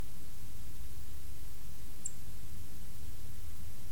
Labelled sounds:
Song Thrush (Turdus philomelos)
- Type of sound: flight call, nocturnal flight call
- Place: Great Britain (near Hunmanby), North Yorkshire, England, United Kingdom
- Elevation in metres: 60
- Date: 2021-10-18 01:00